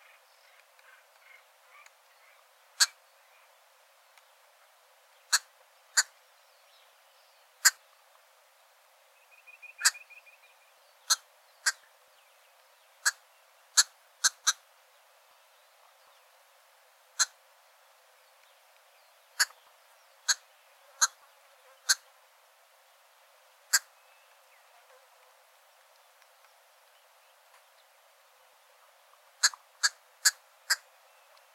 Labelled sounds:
Green Wood Hoopoe (Phoeniculus purpureus)
- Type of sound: call